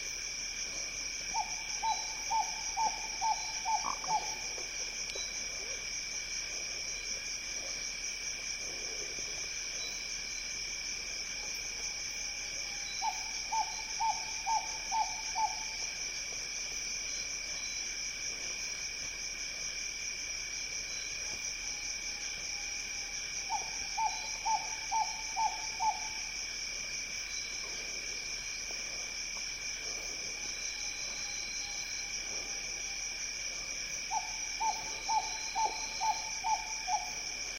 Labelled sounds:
Rainforest Scops Owl (Otus rutilus)
- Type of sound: call